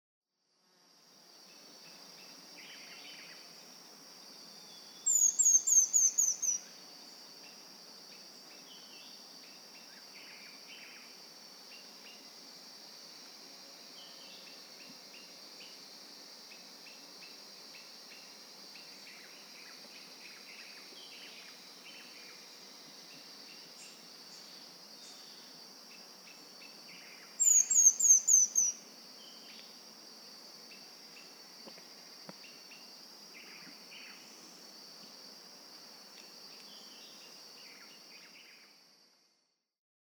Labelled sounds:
Pin-tailed Manakin (Ilicura militaris)
- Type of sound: song
- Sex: male
- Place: Fazenda montes claros, Sao Jose dos Campos, state of Sao Paulo, Brazil
- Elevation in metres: 700
- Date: 2012-04-07 08:30